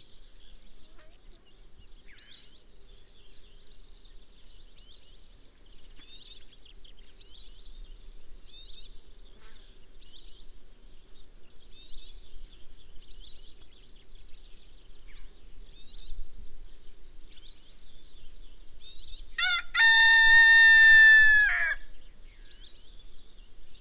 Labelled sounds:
Red Junglefowl (Gallus gallus)
- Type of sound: song